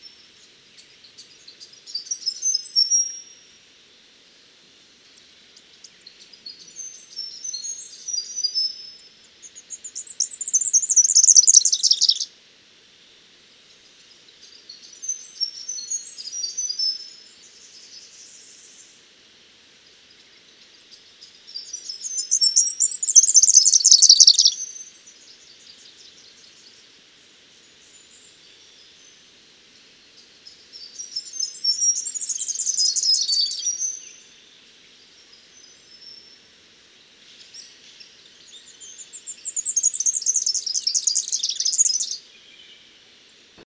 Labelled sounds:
Superb Fairywren (Malurus cyaneus)